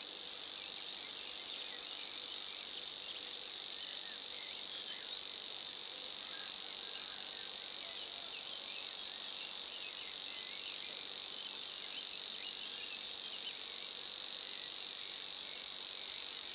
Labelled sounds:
Savi's Warbler (Locustella luscinioides)